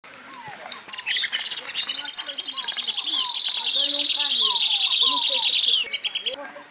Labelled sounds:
Grey Elaenia (Myiopagis caniceps)
- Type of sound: song
- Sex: female, male
- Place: Varjão, Goiás, Brazil
- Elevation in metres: 600
- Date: 2018-01-03 09:11